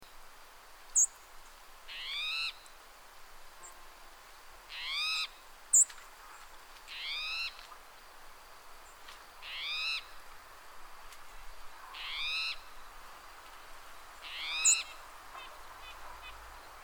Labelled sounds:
Golden-crowned Sparrow (Zonotrichia atricapilla)
- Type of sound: flight call
- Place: Pedder Bay, Metchosin, Vancouver Island, BC, Canada
- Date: 2012-09-22 09:42